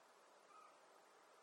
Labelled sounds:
Common Crane (Grus grus)
- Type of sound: flight call
- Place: Kortrijk, West-Vlaanderen, Vlaanderen, Belgium
- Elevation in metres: 30
- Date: 2020-04-06 23:00